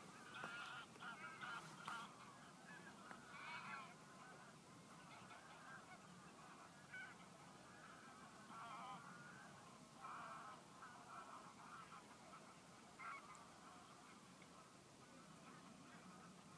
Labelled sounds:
Greylag Goose (Anser anser)
- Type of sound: call